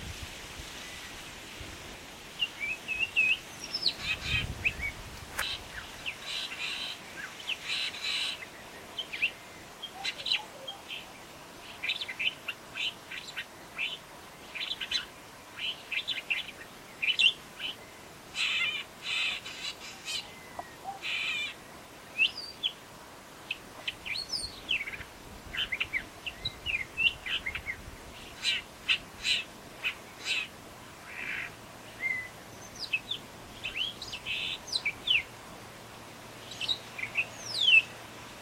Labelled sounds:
Southern Fiscal (Lanius collaris)